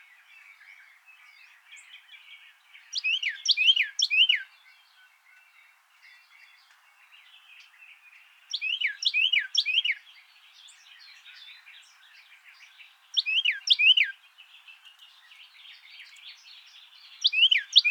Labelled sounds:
Carolina Wren (Thryothorus ludovicianus)
- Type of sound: song